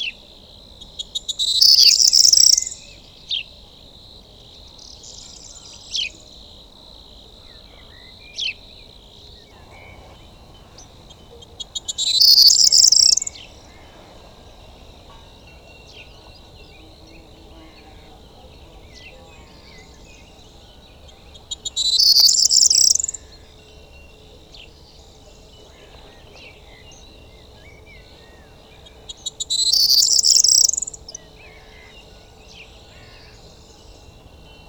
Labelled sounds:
Corn Bunting (Emberiza calandra)
- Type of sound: song